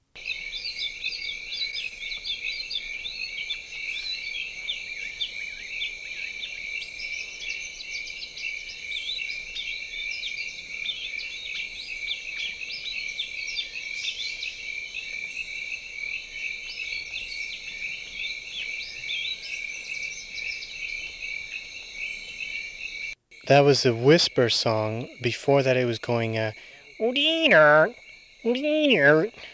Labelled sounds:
Dusky Crested Flycatcher (Elminia nigromitrata)
- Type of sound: song
- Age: adult
- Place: Mbendjele village, Congo (Brazzaville)
- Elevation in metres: 400
- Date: 1994-11-03 10:22
- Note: This is a whisper song- so it is an excellent recording of a quiet sound. 2 individuals, one giving the whisper song. Dry forest, 1 individual, on a branch singing, fluttering around. Recorded 3 m away- a quiet song. I imitate a call it was giving before the song recording